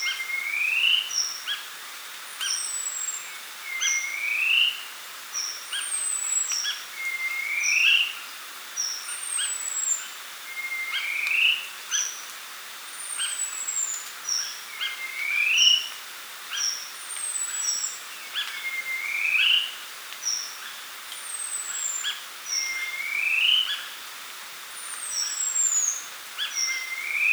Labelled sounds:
Great Shortwing (Heinrichia calligyna)
- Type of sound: song